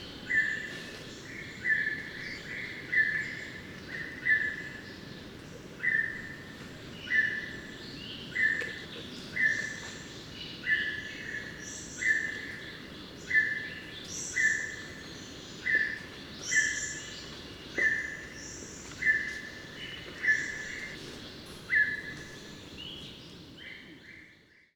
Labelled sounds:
Blue-eared Barbet (Psilopogon duvaucelii)
- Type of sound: call
- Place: Cat Tien National Park, Cochinchina, Vietnam
- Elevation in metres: 70
- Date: 2013-01-03 08:33